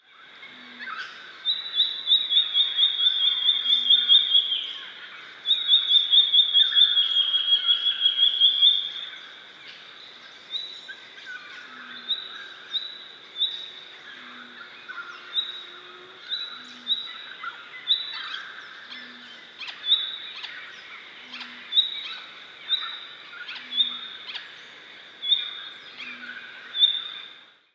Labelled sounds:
Yellow-tufted Honeyeater (Lichenostomus melanops)
- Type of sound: call
- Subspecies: melanops
- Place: Coorongooba campground, Wollemi NP, New South Wales, Australia
- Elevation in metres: 280
- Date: 2019-03-04 07:00
- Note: Two series of rapid descending notes followed by single note whistles. Very similar to the song and calls of White-throated Treecreeper (Cormobates leucophaea)